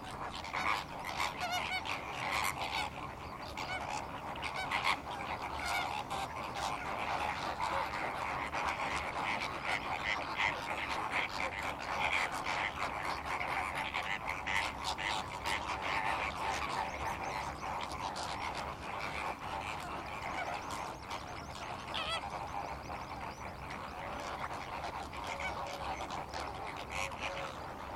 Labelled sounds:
Greater Flamingo (Phoenicopterus roseus)
- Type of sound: call